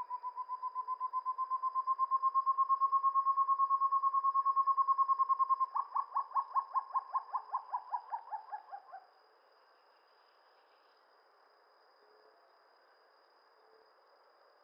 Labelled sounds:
Short-tailed Antthrush (Chamaeza campanisona)
- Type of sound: song